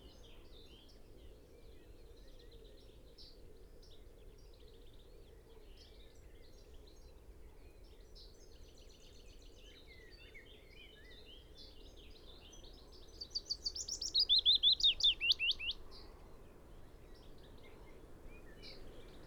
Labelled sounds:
Willow Warbler (Phylloscopus trochilus)
- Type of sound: song